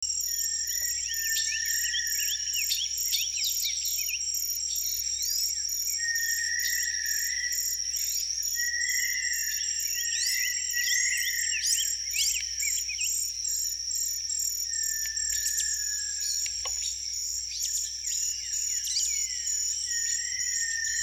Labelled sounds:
Black-faced Tanager (Schistochlamys melanopis)
- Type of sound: call, song
- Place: Ulianopolis, Ulianópolis, Pará, Brazil
- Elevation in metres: 120
- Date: 2019-01-21 05:30
- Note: FCF 2593